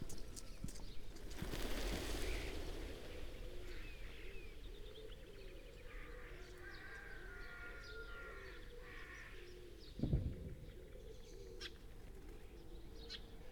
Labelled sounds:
Common Starling (Sturnus vulgaris)
- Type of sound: call, flight call, wing beats
- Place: Ryedale District (near Helperthorpe), North Yorkshire, England, United Kingdom
- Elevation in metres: 80
- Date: 2016-07-14 05:32